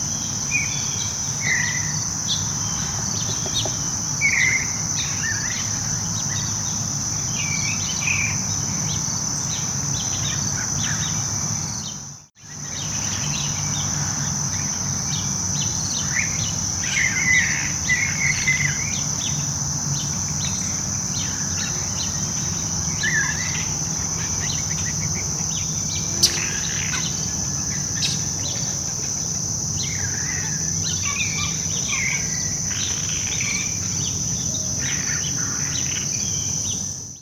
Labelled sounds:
Blue Jay (Cyanocitta cristata)
- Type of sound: call